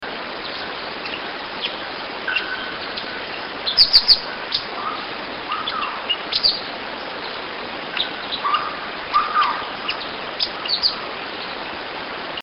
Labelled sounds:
Streak-capped Antwren (Terenura maculata)
- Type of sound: call
- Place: Jundiá, Parque Nacional da Serra do Itajaí, Apiúna, Santa Catarina, Brazil
- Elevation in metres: 600
- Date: 2007-10-12 13:27